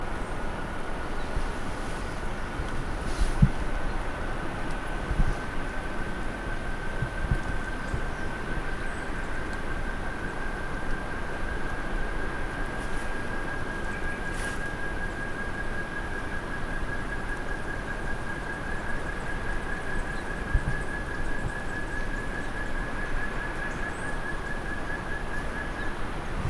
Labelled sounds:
Barred Antthrush (Chamaeza mollissima)
- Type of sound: song
- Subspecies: mollissima
- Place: Reserva Tapichalaca, Sendero Jocotoco, Zamora Chinchipe, Zamora Chinchipe, Ecuador
- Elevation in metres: 2600
- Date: 2020-02-06 08:55